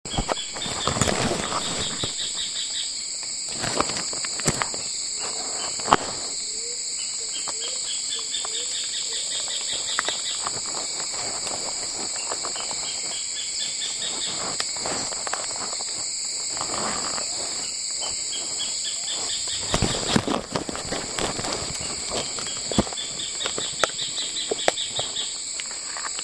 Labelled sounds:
Vanuatu Kingfisher (Todiramphus farquhari)
- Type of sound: call
- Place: Loru, Espiritu Santo, Vanuatu
- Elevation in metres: 50
- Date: 2010-03-13